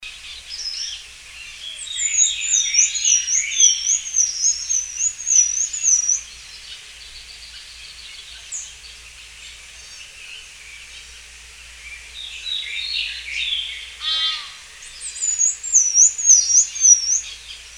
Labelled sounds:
African Spotted Creeper (Salpornis salvadori)
- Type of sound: song
- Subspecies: erlangeri
- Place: Hawassa, Sidama, Southern Nations, Nationalities, and People's Region, Ethiopia
- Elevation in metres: 1700
- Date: 2011-11-16 06:47